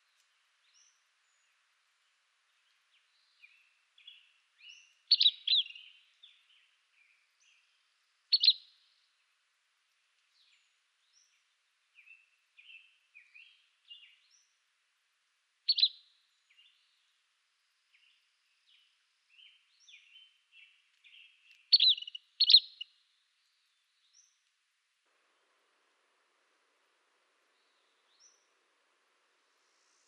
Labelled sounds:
Buff-breasted Flycatcher (Empidonax fulvifrons)
- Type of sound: song phrases